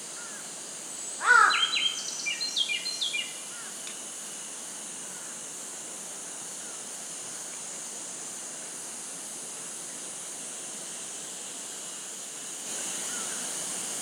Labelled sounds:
Okinawa Robin (Larvivora namiyei)
- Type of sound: song